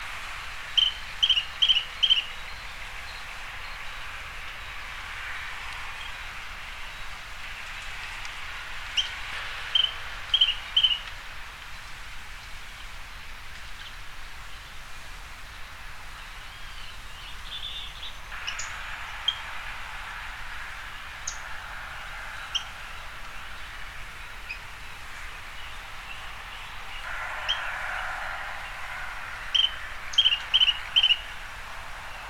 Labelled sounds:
Hangnest Tody-Tyrant (Hemitriccus nidipendulus)
- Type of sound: song
- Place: Arraial do Cabo, Rio de Janeiro, Brazil
- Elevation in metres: 0
- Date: 2004-07-27 09:45
- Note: ID certainty 100%. (Archiv. tape 325 side A track 14 seq. A)